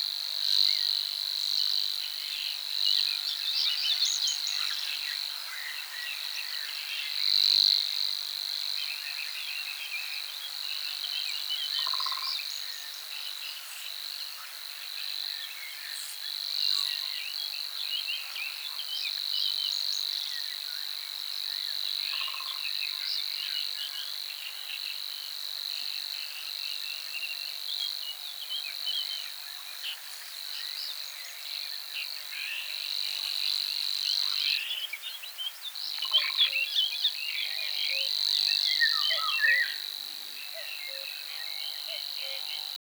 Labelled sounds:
Savi's Warbler (Locustella luscinioides)
- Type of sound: song